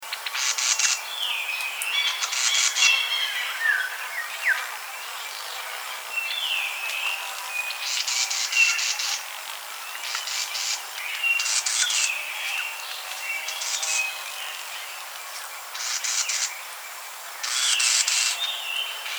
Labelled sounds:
Chinspot Batis (Batis molitor)
- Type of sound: call
- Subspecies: palliditergum
- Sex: male
- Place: Dzalanyama Forest Reserve, southern access road, Central Region, Malawi
- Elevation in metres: 1200
- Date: 2015-11-26 11:18